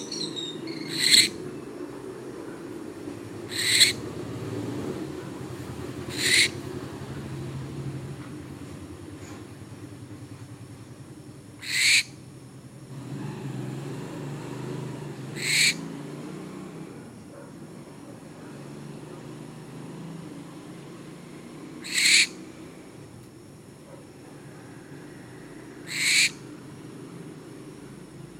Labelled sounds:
American Barn Owl (Tyto furcata)